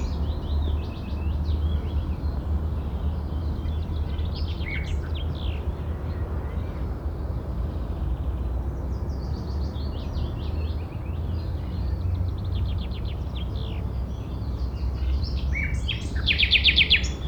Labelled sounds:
Common Nightingale (Luscinia megarhynchos)
- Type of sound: song